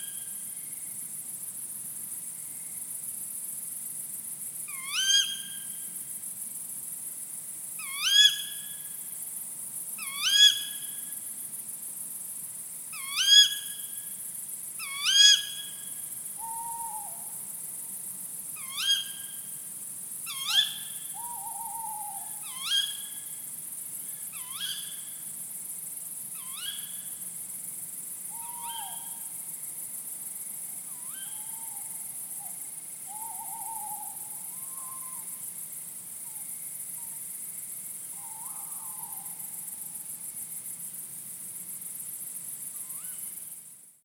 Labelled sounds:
Tawny Owl (Strix aluco)
- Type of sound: call